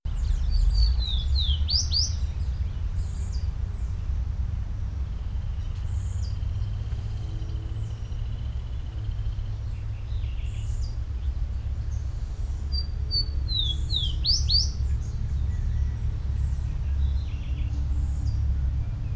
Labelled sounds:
Ruddy-breasted Seedeater (Sporophila minuta)
- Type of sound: song
- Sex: male
- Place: Near Chepo, Panama
- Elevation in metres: 10
- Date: 2017-06-12 12:23
- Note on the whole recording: Recording was normalized to -6 dB